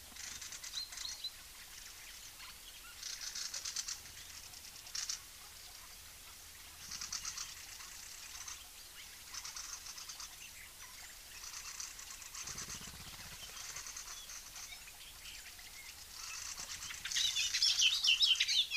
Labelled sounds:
Mistle Thrush (Turdus viscivorus)